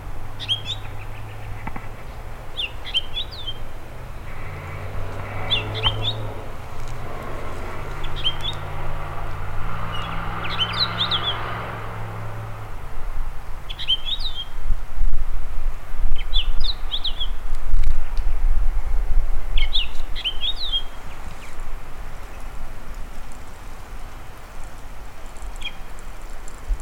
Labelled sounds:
Purple Finch (Haemorhous purpureus)
- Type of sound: call
- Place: Humboldt, SK, Canada
- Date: 2013-05-05 18:47
- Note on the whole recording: adult male, perched at top of trembling aspen Recorded on a Marantz PMD661 recorder using a Sennheiser ME66 microphone